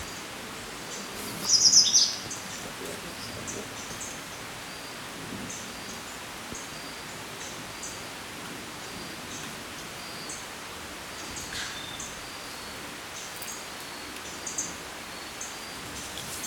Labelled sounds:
Slate-throated Whitestart (Myioborus miniatus)
- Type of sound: call, song
- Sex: male
- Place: Arroyo Verde, NCI Reserva Monte Mojino, Sonora, Mexico
- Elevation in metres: 1000
- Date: 2018-12-14 11:30
- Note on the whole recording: Recorded with iPhone XR, Rode Rec app. Amplification, high pass filter used in Audacity